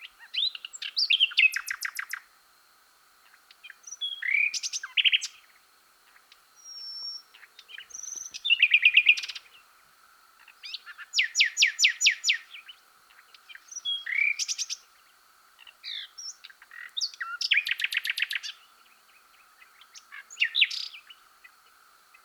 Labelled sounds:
Common Nightingale (Luscinia megarhynchos)
- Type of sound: song